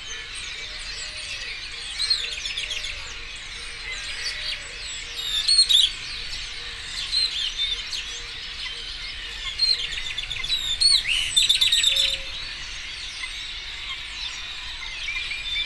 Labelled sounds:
Spotless Starling (Sturnus unicolor)